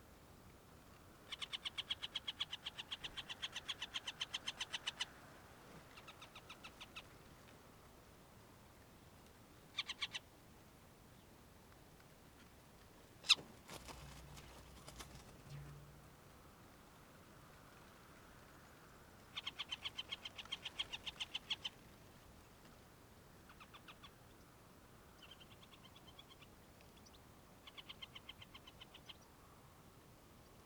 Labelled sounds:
Montagu's Harrier (Circus pygargus)